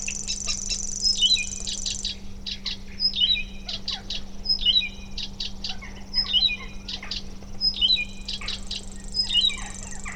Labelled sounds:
Common Grasshopper Warbler (Locustella naevia)
- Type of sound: song